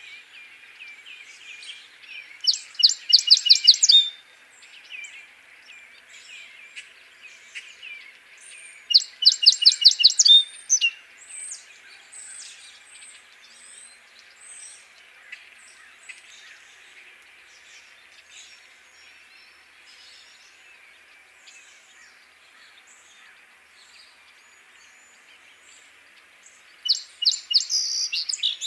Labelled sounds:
Song Sparrow (Melospiza melodia)